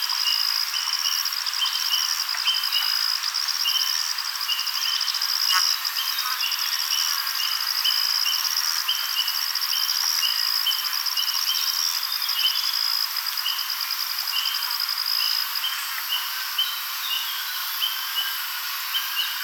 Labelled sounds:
Olive Sunbird (Cyanomitra olivacea)
- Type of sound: call
- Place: Vikongwa camp and general area, Ndundulu, Udzungwa Mts, Tanzania
- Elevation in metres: 1410
- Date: 2018-11-02 09:16